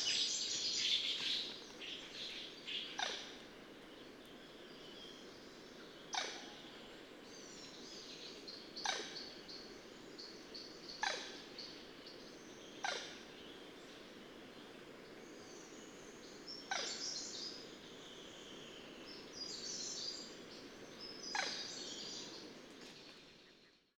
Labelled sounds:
Blue Coua (Coua caerulea)
- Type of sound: call